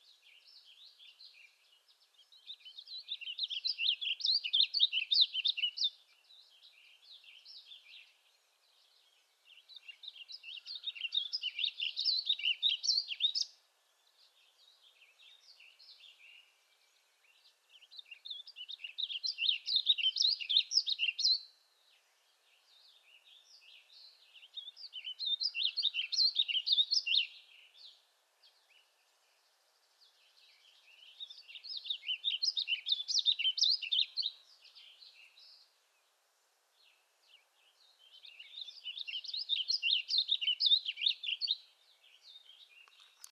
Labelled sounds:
Warbling Vireo (Vireo gilvus)
- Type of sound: song